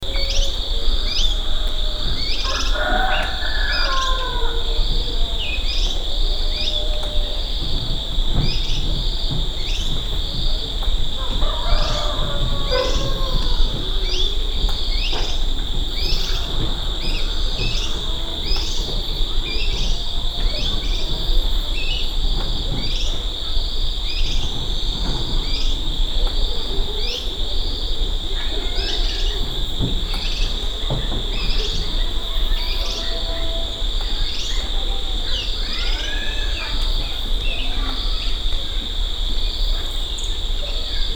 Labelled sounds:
Malagasy White-eye (Zosterops maderaspatanus)
- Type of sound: call
- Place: Joffreville, Antsiranana Rural, Antsiranana Province, Madagascar
- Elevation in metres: 700
- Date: 2021-03-14 06:07